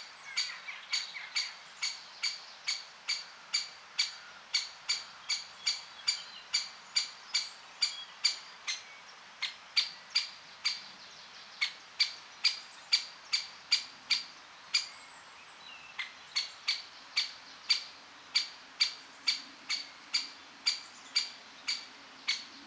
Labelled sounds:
Great Spotted Woodpecker (Dendrocopos major)
- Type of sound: call